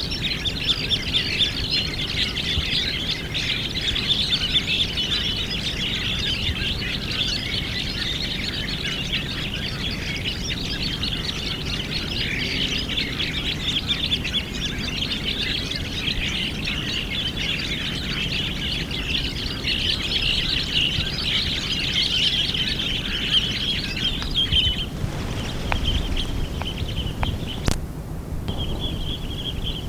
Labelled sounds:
Parrot Crossbill (Loxia pytyopsittacus)
- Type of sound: song